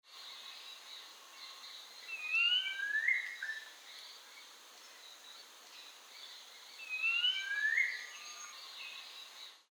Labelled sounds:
Honeyguide Greenbul (Baeopogon indicator)
- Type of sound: call
- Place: Kanyanchu, Kibale Forest, Uganda
- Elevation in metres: 1400
- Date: 2015-03-05 09:17